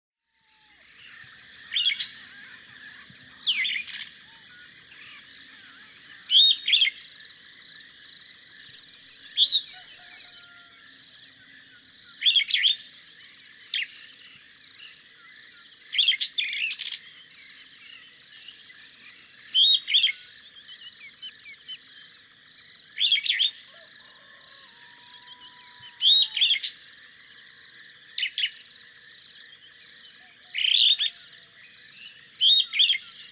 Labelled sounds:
Superb Starling (Lamprotornis superbus)
- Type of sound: song
- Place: Kilimanjaro Golf and Wildlife Estate, Usa River, Arusha, Tanzania
- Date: 2019-10-29 05:15